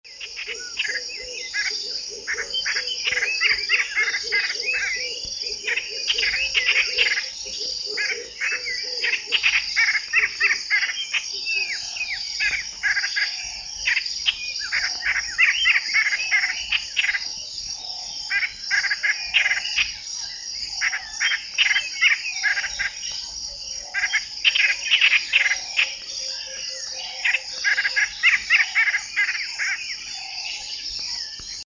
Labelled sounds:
Terrestrial Brownbul (Phyllastrephus terrestris)
- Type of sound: call
- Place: South Luangwa National Park Home, Zambia
- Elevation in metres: 510
- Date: 2006-01-06 06:00